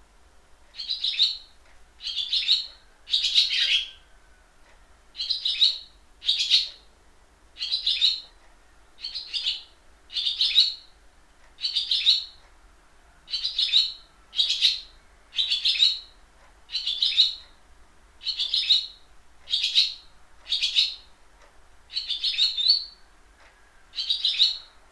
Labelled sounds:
Barn Swallow (Hirundo rustica)